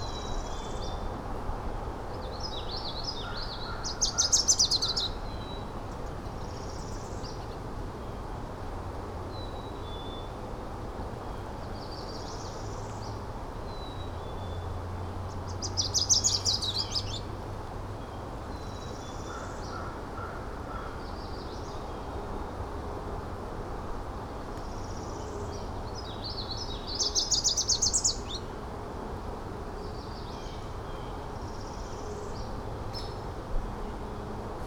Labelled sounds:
Wilson's Warbler (Cardellina pusilla)
- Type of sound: song